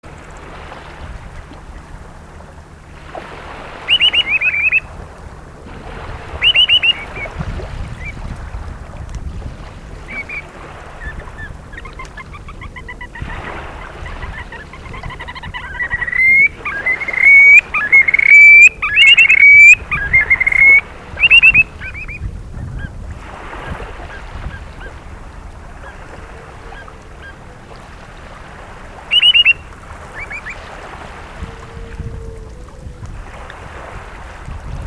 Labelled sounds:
Terek Sandpiper (Xenus cinereus)
- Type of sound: call, song
- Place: Mariinsko-Posadskiy rayon, Chuvashia, Russian Federation
- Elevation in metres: 50
- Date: 2017-05-23 22:00